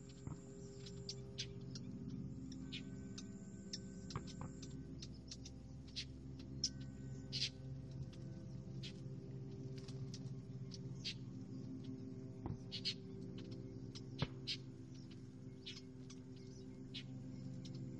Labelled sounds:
Black-headed Weaver (Ploceus melanocephalus)